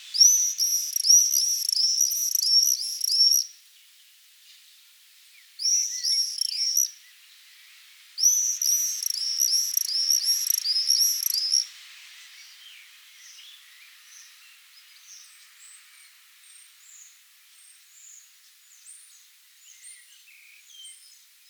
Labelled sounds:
Common Swift (Apus apus)
- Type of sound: call